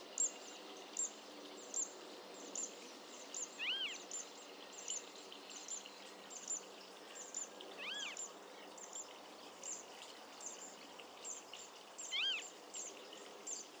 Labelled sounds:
Western Marsh Harrier (Circus aeruginosus)
- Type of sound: song